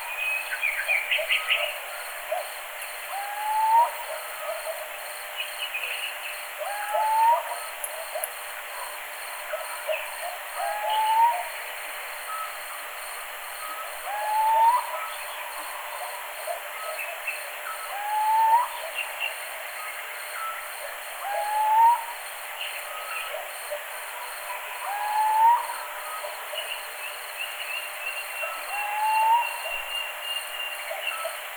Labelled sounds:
Little Owl (Athene noctua)